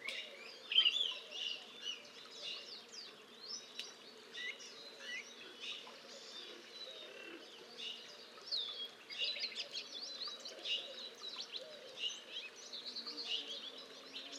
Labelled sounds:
Band-tailed Pigeon (Patagioenas fasciata)